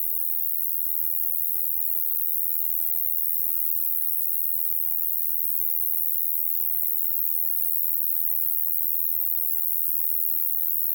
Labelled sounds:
Large Conehead (Ruspolia nitidula)
- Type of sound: calling song